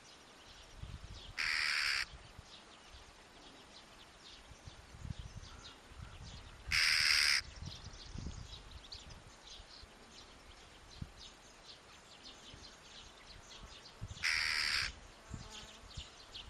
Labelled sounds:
Western Jackdaw (Coloeus monedula)
- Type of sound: call